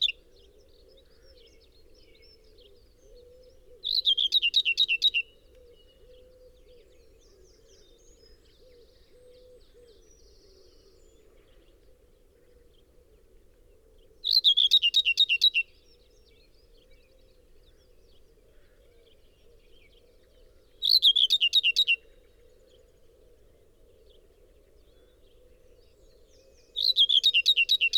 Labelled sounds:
Common Whitethroat (Curruca communis)